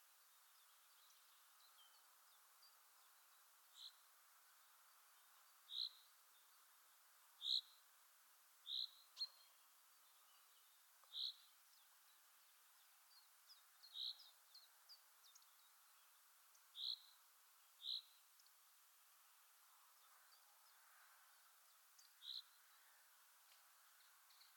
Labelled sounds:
Common Chaffinch (Fringilla coelebs)